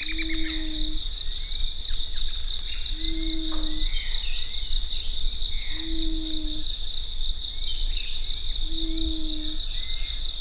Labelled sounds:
Ruddy Quail-Dove (Geotrygon montana)
- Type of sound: song